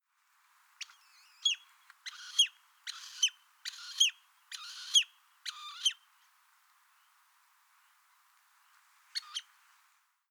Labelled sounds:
Chilean Flicker (Colaptes pitius)
- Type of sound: alarm call
- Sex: female, male
- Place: Corel, Talca, VII Región, Chile
- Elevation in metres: 550
- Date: 2016-08-20 17:00